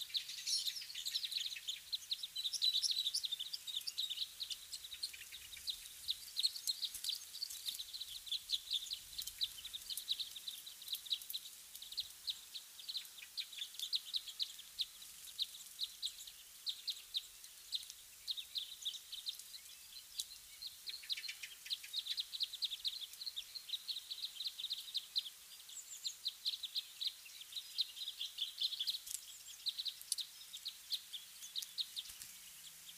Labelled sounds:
Red Crossbill (Loxia curvirostra)